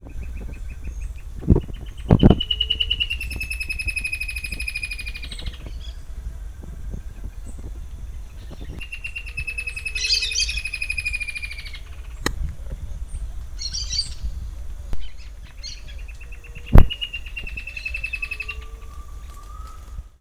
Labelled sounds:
Straight-billed Woodcreeper (Dendroplex picus)
- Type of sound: call
- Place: Lagoa da Confusão, Tocantins, Brazil
- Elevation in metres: 190
- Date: 2016-11-13 16:30
- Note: Secondary bush by the roadside, near the tall forest. Background noise filtered out